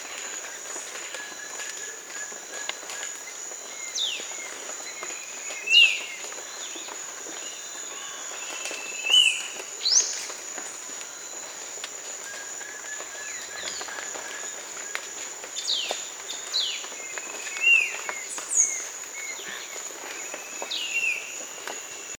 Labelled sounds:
White-winged Shrike-Tanager (Lanio versicolor)
- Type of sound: call